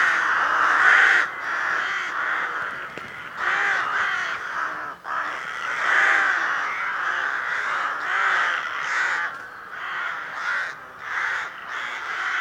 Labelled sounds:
Rook (Corvus frugilegus)
- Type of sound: call